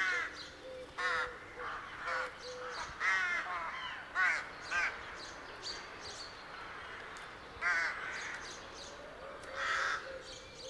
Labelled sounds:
Rook (Corvus frugilegus)
- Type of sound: call